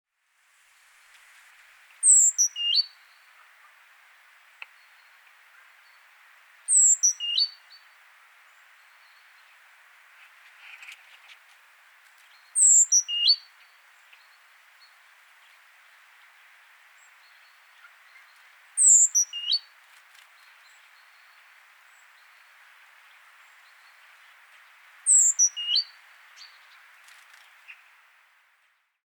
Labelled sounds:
Great Tit (Parus major)
- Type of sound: call
- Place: Mława (near Mlawa), Mława County, Masovian Voivodeship, Poland
- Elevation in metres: 140
- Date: 2014-03-18 11:30
- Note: Habitat: garden in the suburbs